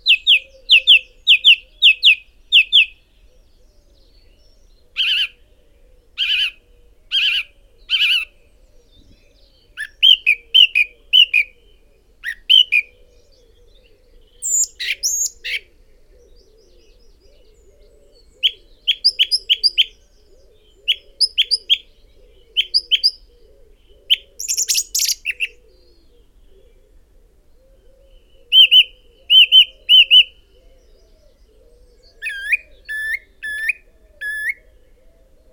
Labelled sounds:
Song Thrush (Turdus philomelos)
- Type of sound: song